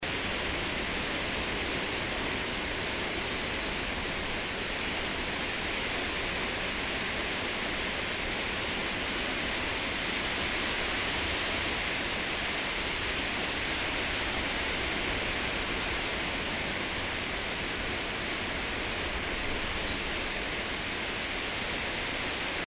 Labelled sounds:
Brown Creeper (Certhia americana)
- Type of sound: song
- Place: 7th Beach, Calvert Island, BC, Canada
- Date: 2012-06-15 09:00